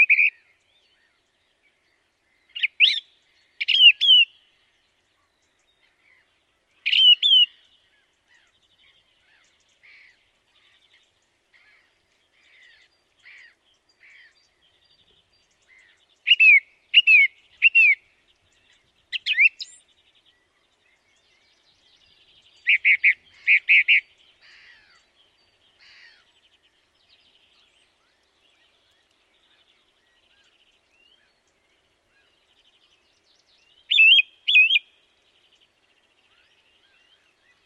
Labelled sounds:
Song Thrush (Turdus philomelos)
- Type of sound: song